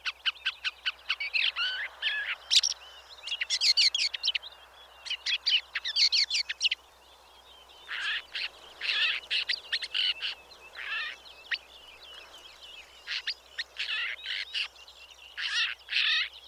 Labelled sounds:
Woodchat Shrike (Lanius senator)
- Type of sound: song